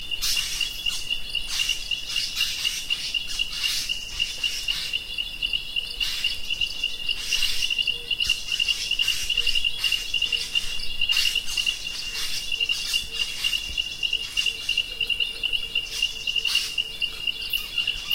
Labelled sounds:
Red-vented Malimbe (Malimbus scutatus)
- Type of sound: call, song
- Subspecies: scutatus
- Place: Parc National d'Azagny, Ivory Coast
- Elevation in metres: 10
- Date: 2016-09-17 09:00
- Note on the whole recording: Family group foraging 3-4 meters from the ground